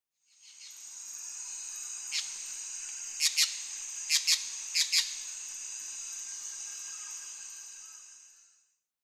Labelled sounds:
Tui Parakeet (Brotogeris sanctithomae)
- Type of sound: flight call
- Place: Senador Guiomard, Acre, Brazil
- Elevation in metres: 180
- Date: 2013-07-14 18:30